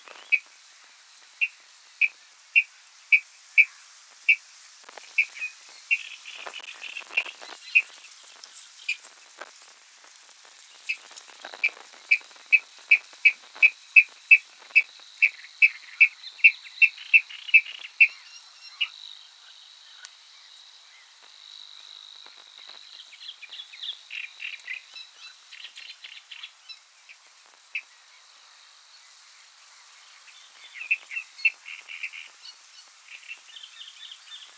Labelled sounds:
Water Rail (Rallus aquaticus)
- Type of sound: call